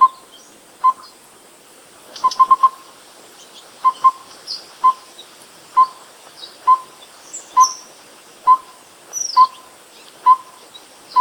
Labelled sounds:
Red-rumped Tinkerbird (Pogoniulus atroflavus)
- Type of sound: song